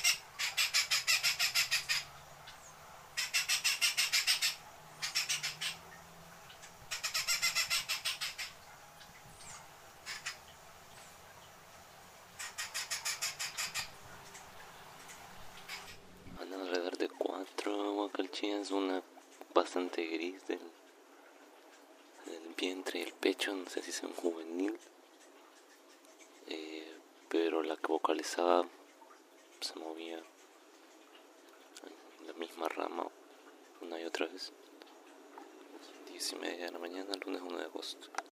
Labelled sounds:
Rufous-backed Wren (Campylorhynchus capistratus)
- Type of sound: song